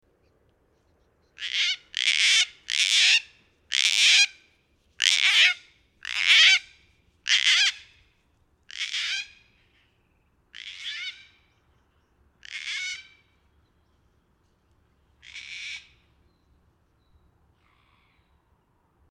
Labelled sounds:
Gang-gang Cockatoo (Callocephalon fimbriatum)
- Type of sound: call
- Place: Ironbark Basin, Point Addis Marine National Park, Victoria, Australia
- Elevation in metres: 100
- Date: 2016-01-19 07:30
- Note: calls from a male bird that was part of a small flock foraging high in tall trees. In this cut the calls were given as the bird flew from one tree to another